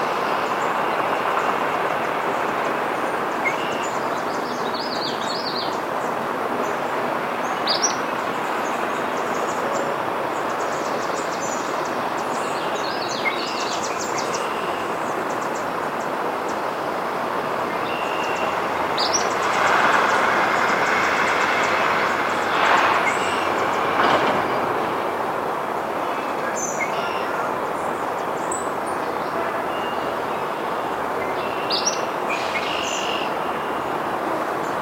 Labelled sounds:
Acadian Flycatcher (Empidonax virescens)
- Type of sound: song